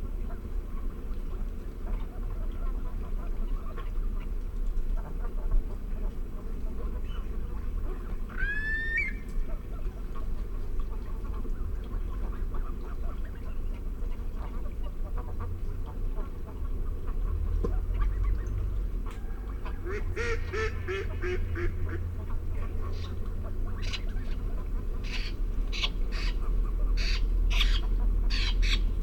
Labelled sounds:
Greylag Goose (Anser anser)
- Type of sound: call